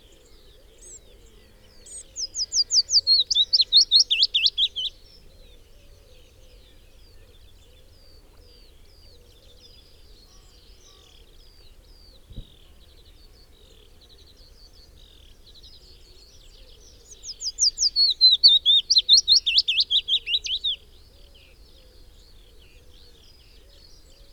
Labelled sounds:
Willow Warbler (Phylloscopus trochilus)